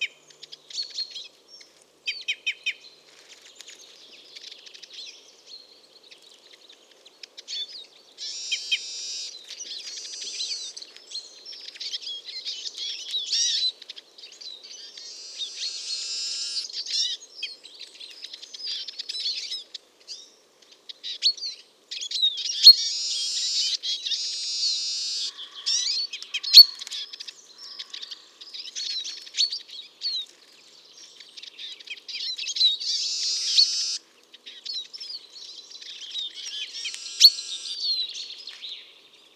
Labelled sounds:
Red Crossbill (Loxia curvirostra)